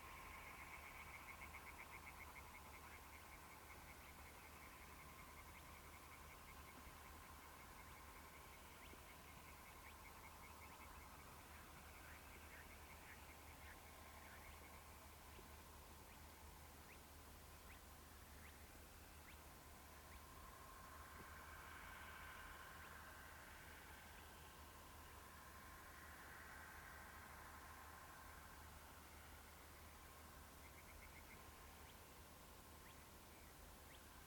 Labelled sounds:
Spotted Crake (Porzana porzana)
- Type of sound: song